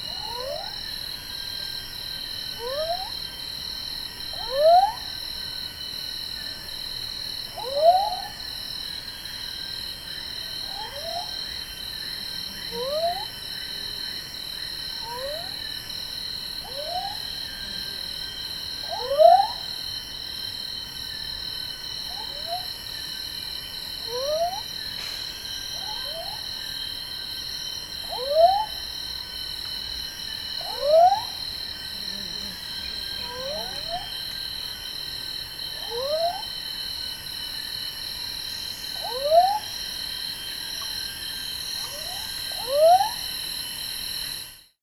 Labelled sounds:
Abavorana luctuosa
- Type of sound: advertisement call